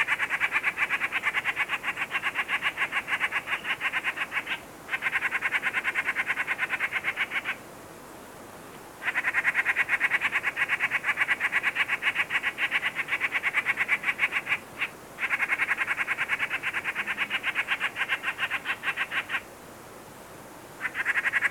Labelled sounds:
Yellow-billed Cacique (Amblycercus holosericeus)
- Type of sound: alarm call